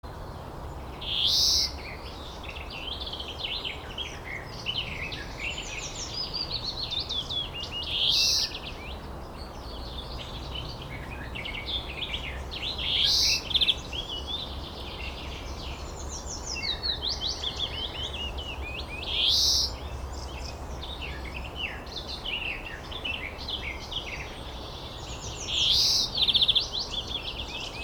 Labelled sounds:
European Greenfinch (Chloris chloris)
- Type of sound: call, song
- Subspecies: chloris
- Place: Cheboksary, gorod Cheboksary, Республика Чувашская - Чувашия, Russian Federation
- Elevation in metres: 190
- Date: 2018-06-02 07:00